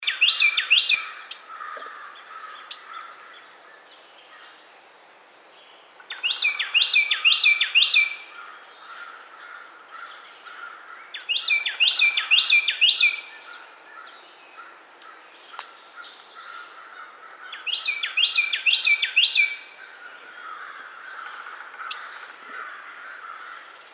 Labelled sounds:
Mourning Warbler (Geothlypis philadelphia)
- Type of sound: call
- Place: W Lancaster, Lancaster Co., Pennsylvania, United States
- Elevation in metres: 90
- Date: 2015-05-21 09:00
- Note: Calls in response to playback from bird (same as in XC244485, perhaps same as in XC244484) below 4m in midstory of disturbed deciduous woodland amid suburb (having hopped up in agitation to playback)